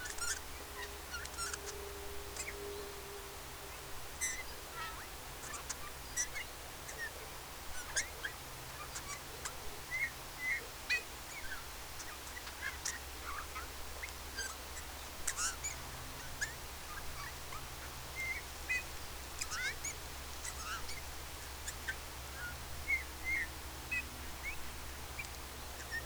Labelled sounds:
Eurasian Bullfinch (Pyrrhula pyrrhula)